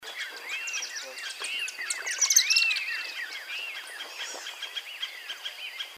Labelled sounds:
Short-tailed Swift (Chaetura brachyura)
- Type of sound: call
- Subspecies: ocypetes
- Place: Peru Quebrada Frejolillo, Lambayeque, Peru
- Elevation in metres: 600
- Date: 2010-01-10 07:20